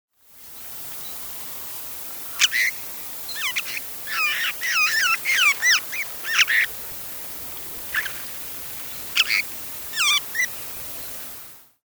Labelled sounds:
Cassin's Kingbird (Tyrannus vociferans)
- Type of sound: call
- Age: juvenile
- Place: Barnett Ranch Preserve, Ramona, San Diego County, California, United States
- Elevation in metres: 420
- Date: 2021-07-07 08:47
- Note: an adult interacting with two juveniles, the calls seem to be juvenile calls probably from one bird